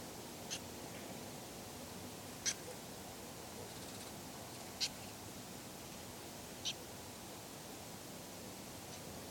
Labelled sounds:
Trumpeter Finch (Bucanetes githagineus)
- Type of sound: flight call, nocturnal flight call
- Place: Province de Boulemane, Fès-Meknès, Morocco
- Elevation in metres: 950
- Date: 2020-05-21 22:20